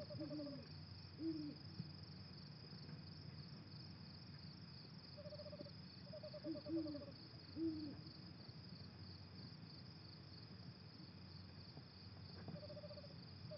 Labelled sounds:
Western Screech Owl (Megascops kennicottii)
- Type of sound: song